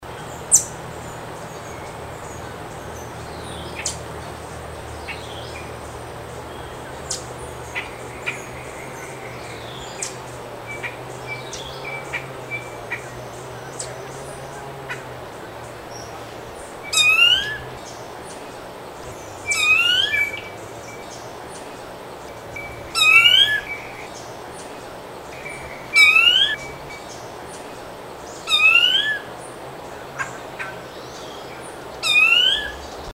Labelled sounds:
Clay-colored Thrush (Turdus grayi)
- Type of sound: call
- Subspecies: casius
- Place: Bosque del Rio Tigre Lodge, Osa Peninsula, Costa Rica
- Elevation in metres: 100
- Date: 2012-06-02